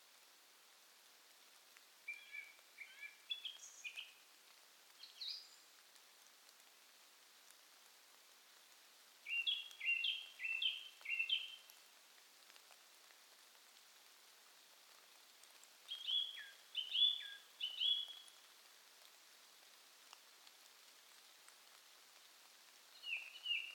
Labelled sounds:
Song Thrush (Turdus philomelos)
- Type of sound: song